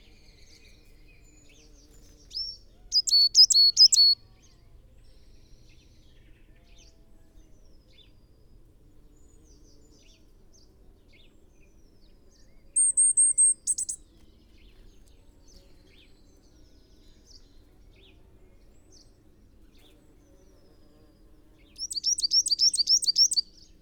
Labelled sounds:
Coal Tit (Periparus ater)
- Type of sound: call